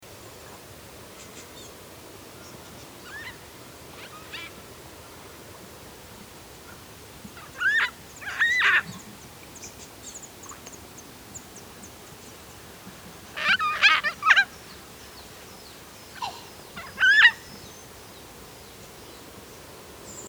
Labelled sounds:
Yellow-tailed Black Cockatoo (Zanda funerea)
- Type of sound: flight call
- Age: adult
- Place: Bakers Beach, Tasmania, Australia
- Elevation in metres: 10
- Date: 2020-06-24 10:00